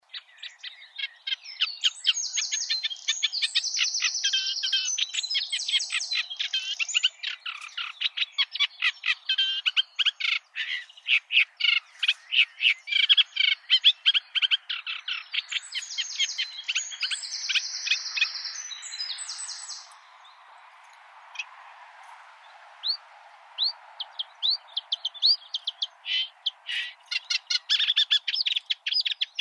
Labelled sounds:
Eurasian Reed Warbler (Acrocephalus scirpaceus)
- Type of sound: song
- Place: Verversingskanaal, Houtrust, Den Haag, ZH, Netherlands
- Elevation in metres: 1
- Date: 2011-05-26 05:30
- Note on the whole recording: This is a long version of XC91266. Narrow reed bed bordering a canal. Same spot as XC88447 a year earlier but much less rich song, so probably not the same bird. Closest recording distance c 2m. [52.087, 4.272, Ul 140215]